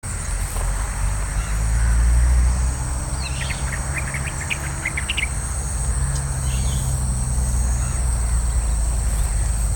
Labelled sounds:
White-browed Bulbul (Pycnonotus luteolus)
- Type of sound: song
- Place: Bardez (near Calangute), North Goa, Goa, India
- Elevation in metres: 10
- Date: 2013-12-01 05:30